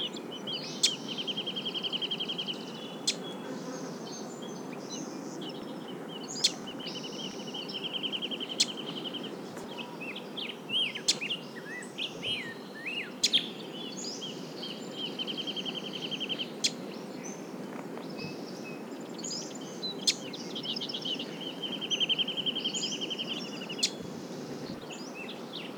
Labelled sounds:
Wilson's Warbler (Cardellina pusilla)